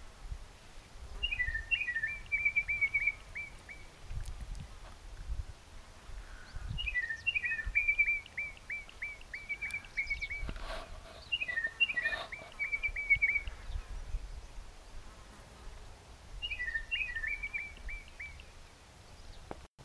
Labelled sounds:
Bokmakierie (Telophorus zeylonus)
- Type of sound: call